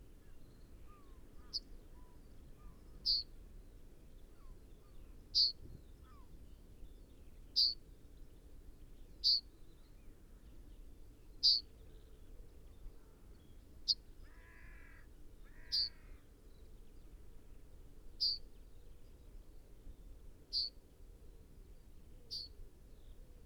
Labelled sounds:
Yellowhammer (Emberiza citrinella)
- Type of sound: call